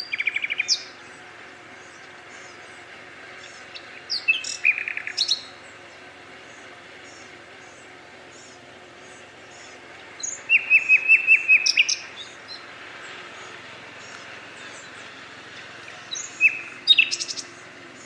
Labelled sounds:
Common Nightingale (Luscinia megarhynchos)
- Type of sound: song